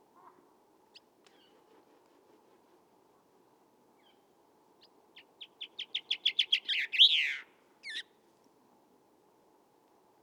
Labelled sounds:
Tenerife Blue Chaffinch (Fringilla teydea)